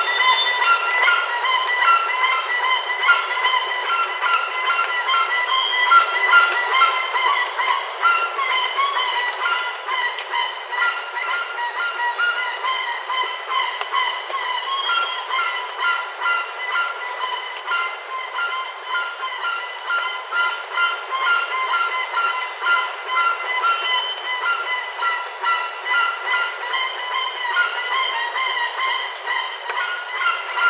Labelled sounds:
Crested Guan (Penelope purpurascens)
- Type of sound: song